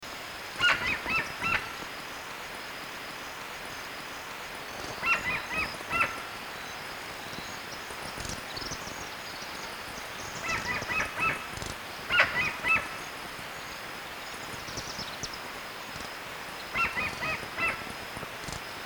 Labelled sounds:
Yungas Guan (Penelope bridgesi)
- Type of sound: call
- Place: Jujuy; Calilegua National Park, Argentina